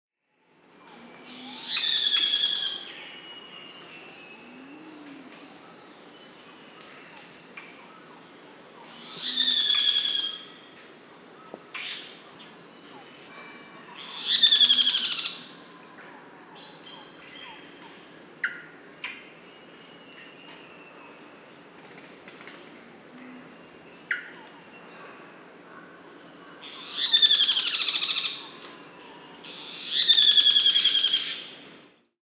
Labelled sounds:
Shining Flycatcher (Myiagra alecto)
- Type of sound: call
- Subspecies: chalybeocephala
- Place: near Marandan Weser, Batanta, Indonesia
- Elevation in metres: 30
- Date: 2019-08-24 08:00